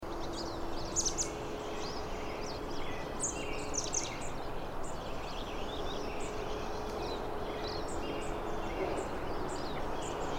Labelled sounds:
Chestnut-backed Chickadee (Poecile rufescens)
- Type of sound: Recorded on a Marantz PMD661 recorder using a Sennheiser ME66 microphone. playback-used:no